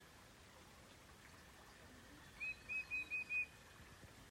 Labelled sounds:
Rufous-capped Babbler (Cyanoderma ruficeps)
- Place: Shangrao Shi, Jiangxi Sheng, China
- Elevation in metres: 300
- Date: 2021-02-12 09:00